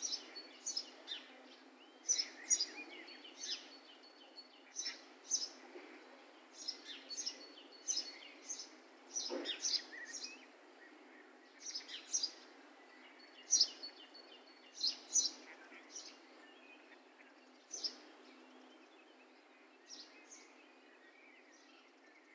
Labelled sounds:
House Sparrow (Passer domesticus)